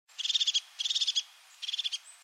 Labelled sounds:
European Crested Tit (Lophophanes cristatus)
- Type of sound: call
- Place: Sallandse Heuvelrug, Netherlands
- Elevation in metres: 30
- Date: 2011-12-02 11:00